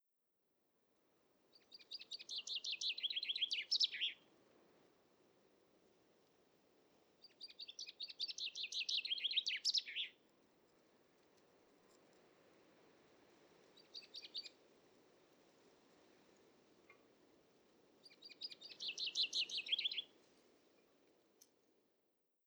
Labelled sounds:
Common Chaffinch (Fringilla coelebs)
- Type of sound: song
- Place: Arrondissement de Rennes (near Paimpont), Ille-et-Vilaine, Bretagne, Station biologique de Paimpont (SBP), France
- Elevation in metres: 160
- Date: 2023-03-29 17:00